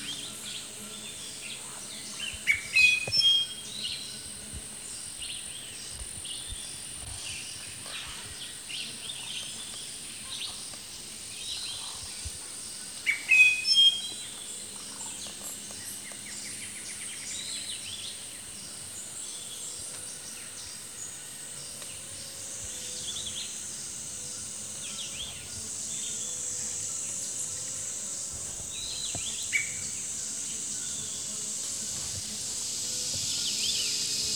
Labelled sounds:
Lawrence's Thrush (Turdus lawrencii)
- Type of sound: call